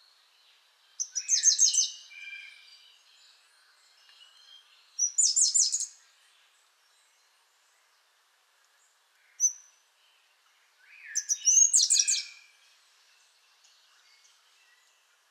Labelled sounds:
Slate-throated Whitestart (Myioborus miniatus)
- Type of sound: song